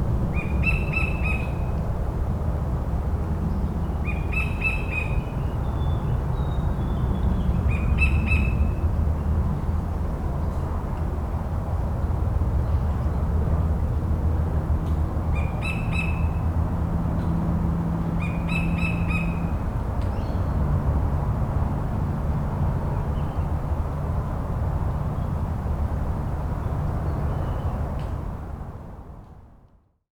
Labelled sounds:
Torresian Kingfisher (Todiramphus sordidus)
- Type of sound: call